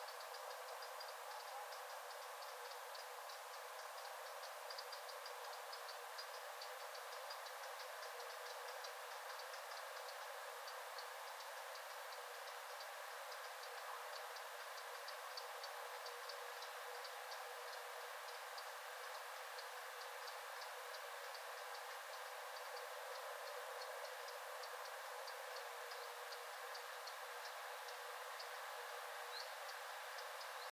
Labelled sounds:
Eurasian Blackcap (Sylvia atricapilla)
- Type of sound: alarm call